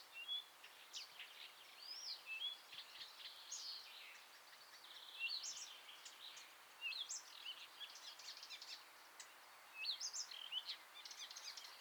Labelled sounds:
Blyth's Reed Warbler (Acrocephalus dumetorum)
- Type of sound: song